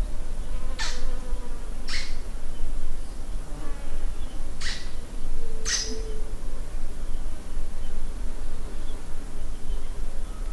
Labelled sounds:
Black-headed Saltator (Saltator atriceps)